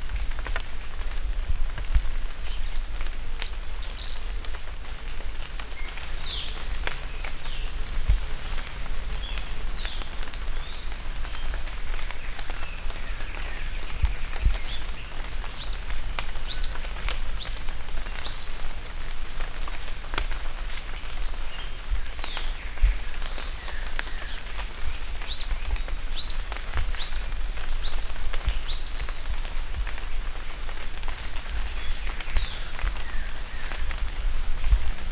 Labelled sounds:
Orange-eyed Flatbill (Tolmomyias traylori)